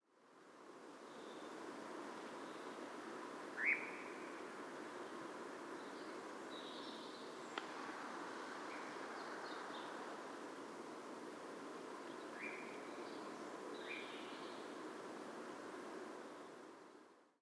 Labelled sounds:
European Nightjar (Caprimulgus europaeus)
- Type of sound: call, flight call, nocturnal flight call
- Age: adult
- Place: Älta, Nacka Municipality, Stockholm County, Sweden
- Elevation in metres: 60
- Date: 2021-06-27 00:30
- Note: 'Cuick' flight call